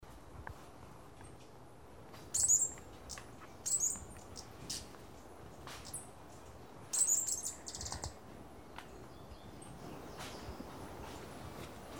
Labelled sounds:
Andean Emerald (Uranomitra franciae)
- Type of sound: song
- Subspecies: viridiceps
- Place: Paz de las Aves, Pichincha, Ecuador
- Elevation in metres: 1900
- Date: 2010-02-12 11:45
- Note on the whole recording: Natural song from perched bird at forest edge near feeding station. Man 'macheteando' in background with radio on